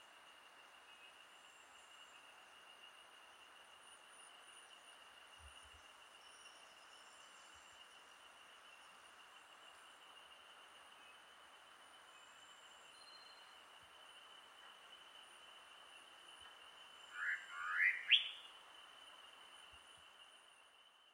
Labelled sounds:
Finsch's Rufous Thrush (Stizorhina finschi)
- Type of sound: call